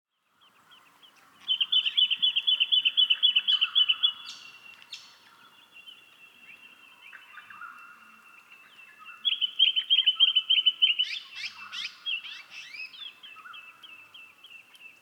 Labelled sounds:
Jacky Winter (Microeca fascinans)
- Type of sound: song
- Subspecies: fascinans
- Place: The Pilliga, New South Wales, Australia
- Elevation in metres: 320
- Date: 2020-06-27 08:30